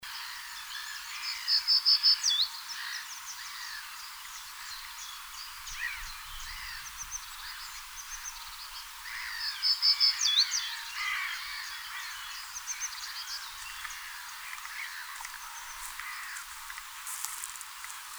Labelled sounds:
Common Reed Bunting (Emberiza schoeniclus)
- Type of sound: song
- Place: Ammersee-Ammer River mouth trails, Oberbayern, Bayern, Germany
- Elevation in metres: 550
- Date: 2018-04-10 12:00